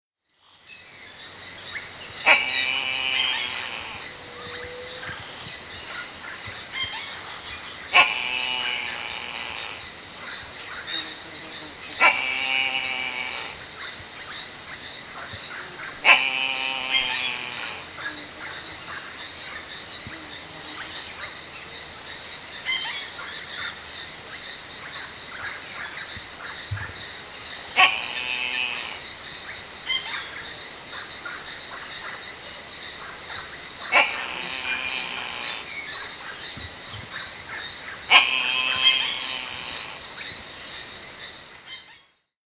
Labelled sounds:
Black-collared Hawk (Busarellus nigricollis)
- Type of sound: call
- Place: Explornapo, Loreto, Peru
- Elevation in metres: 120
- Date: 2010-07-26 15:30